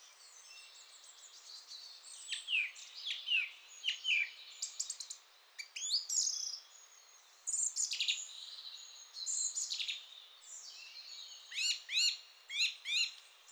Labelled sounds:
Song Thrush (Turdus philomelos)
- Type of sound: song